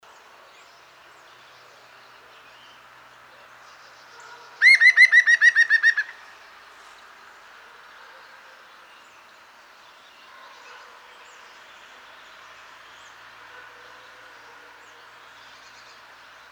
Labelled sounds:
Iberian Green Woodpecker (Picus sharpei)
- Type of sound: song
- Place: El Baix Llobregat (near Abrera), Barcelona, Catalunya, Spain
- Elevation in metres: 90
- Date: 2018-01-28 09:00